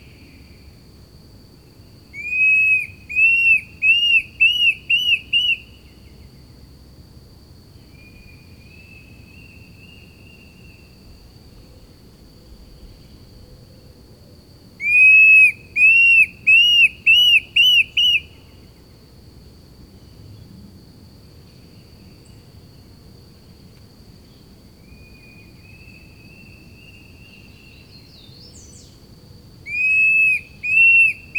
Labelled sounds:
Tufted Antshrike (Mackenziaena severa)
- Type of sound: song